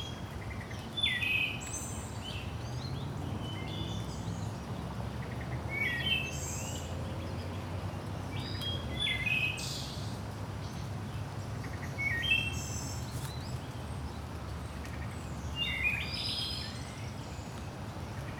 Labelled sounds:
Wood Thrush (Hylocichla mustelina)
- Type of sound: song